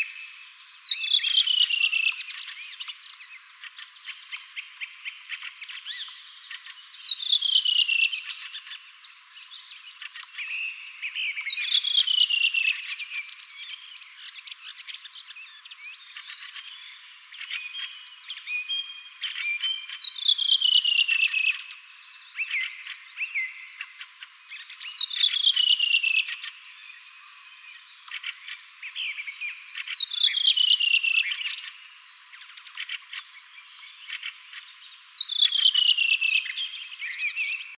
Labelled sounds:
Redwing (Turdus iliacus)
- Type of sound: song